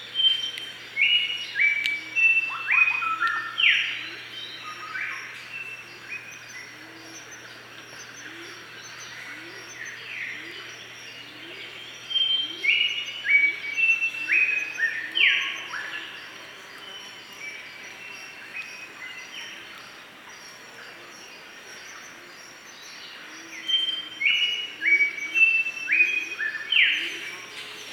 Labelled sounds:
Grey Whistler (Pachycephala simplex)
- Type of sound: song